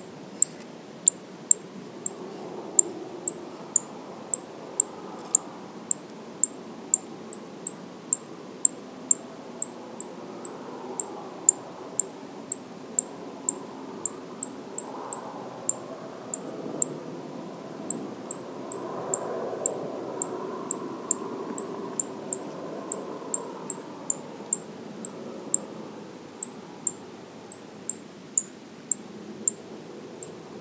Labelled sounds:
Bell's Sparrow (Artemisiospiza belli)
- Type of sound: call